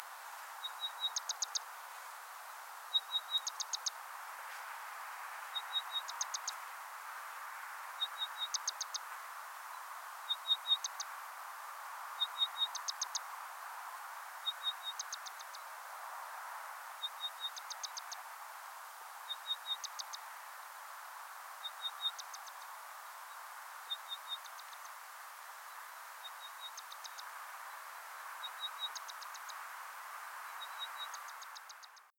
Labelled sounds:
Cloud Cisticola (Cisticola textrix)
- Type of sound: song
- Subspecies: major
- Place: Suikerbusrand, Heidelberg, Sedibeng, Gauteng, South Africa
- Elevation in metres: 1600
- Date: 2017-11-08 07:00